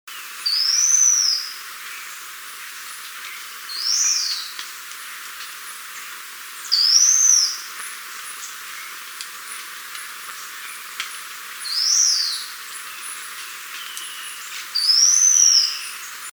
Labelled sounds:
Slaty-backed Chat-Tyrant (Ochthoeca cinnamomeiventris)
- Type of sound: song
- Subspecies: cinnamomeiventris
- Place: R. N. Rio Blanco, Caldas, Colombia
- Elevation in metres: 2600
- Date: 2007-12-30 09:00